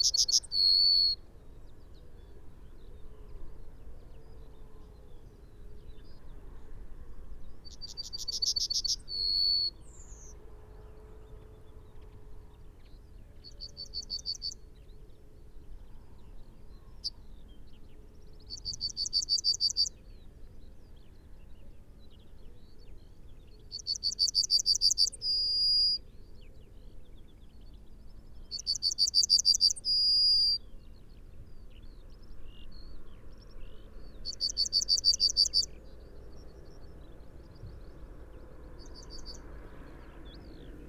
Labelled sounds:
Yellowhammer (Emberiza citrinella)